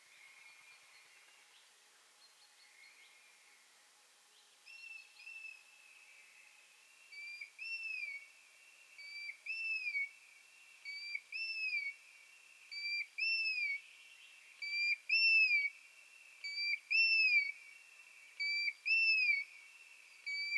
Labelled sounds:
European Golden Plover (Pluvialis apricaria)